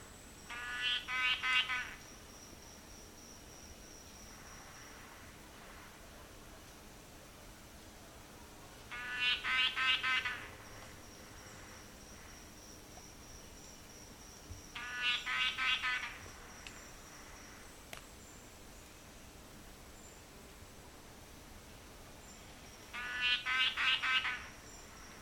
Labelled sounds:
Saffron-crested Tyrant-Manakin (Neopelma chrysocephalum)